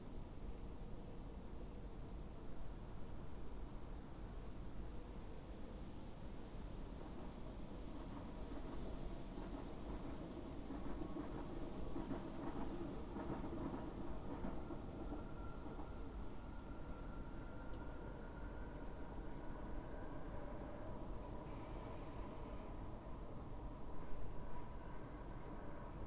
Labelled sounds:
Goldcrest (Regulus regulus)
- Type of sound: call
- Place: Great Britain (near London), Greater London, England, United Kingdom
- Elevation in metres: 70
- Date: 2020-07-25 06:00